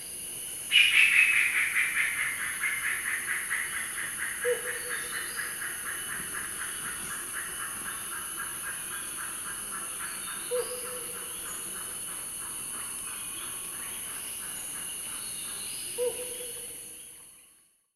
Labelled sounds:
Malayan Peacock-Pheasant (Polyplectron malacense)
- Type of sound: song
- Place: Taman Negara, Sungai Relau, Merapoh, Pahang, Malaysia
- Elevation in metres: 180
- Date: 2014-03-04 09:00